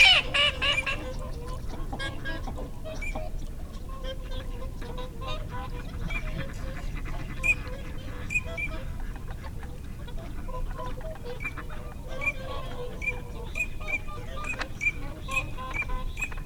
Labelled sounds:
Whooper Swan (Cygnus cygnus)